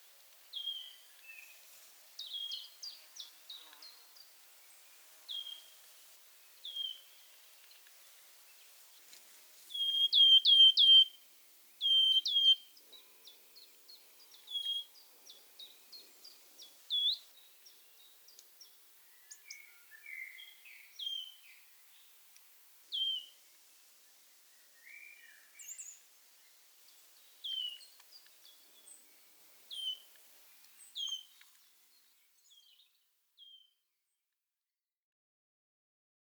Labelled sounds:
Wood Warbler (Phylloscopus sibilatrix)